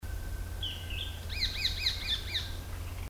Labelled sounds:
White-collared Foliage-gleaner (Anabazenops fuscus)
- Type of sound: call
- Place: Parque Nacional Itatiaia (Hotel Simon), Rio de Janeiro, Brazil
- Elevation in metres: 1080
- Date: 2004-02-19